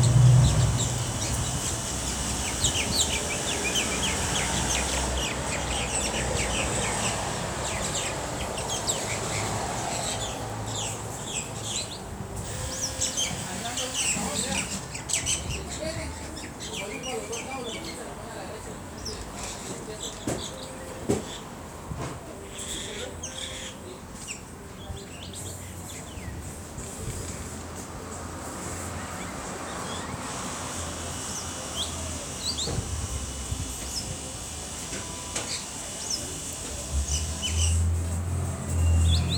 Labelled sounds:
Common Myna (Acridotheres tristis)